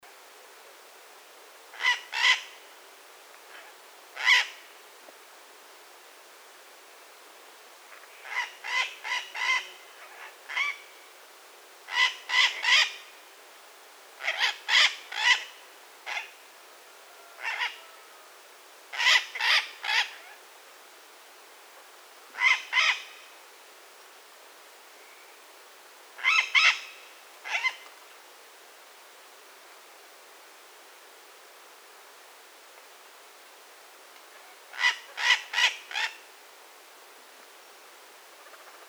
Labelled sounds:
Scarlet-fronted Parakeet (Psittacara wagleri)
- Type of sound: call
- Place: Manaure, Cesar, Colombia
- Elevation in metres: 2600
- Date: 2022-11-09 16:32